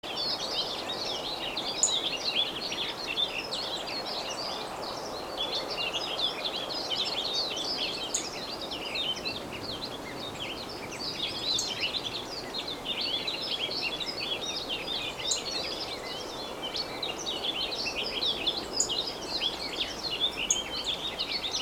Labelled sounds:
Rustic Bunting (Emberiza rustica)
- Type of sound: call, song
- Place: Mikhaylovskiy rayon, Primorskiy kray, Russian Federation
- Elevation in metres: 260
- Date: 2015-04-28 09:30